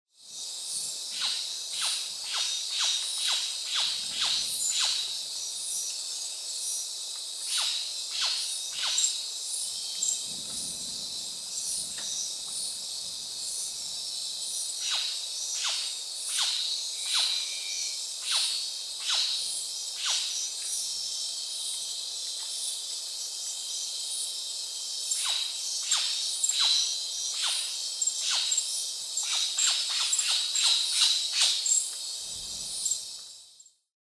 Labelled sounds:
Barred Owlet-nightjar (Aegotheles bennettii)
- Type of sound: Calls
- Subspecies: wiedenfeldi
- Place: Right May (Abei) River, East Sepik Province, Papua New Guinea
- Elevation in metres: 160
- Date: 2017-12-02 01:45